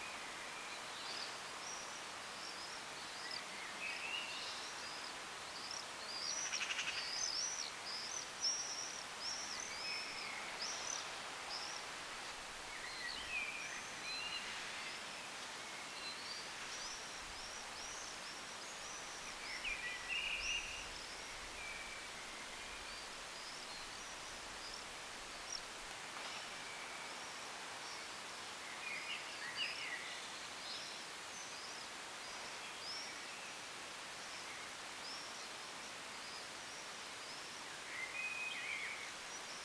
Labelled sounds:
Common Swift (Apus apus)